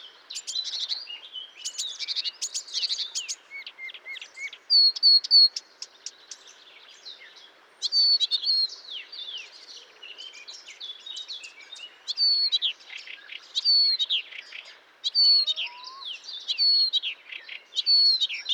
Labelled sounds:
Blyth's Reed Warbler (Acrocephalus dumetorum)
- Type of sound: song